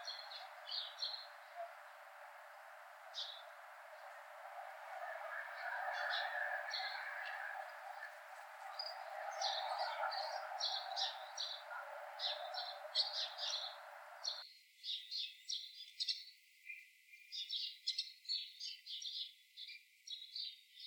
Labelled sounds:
Eurasian Tree Sparrow (Passer montanus)
- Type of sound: song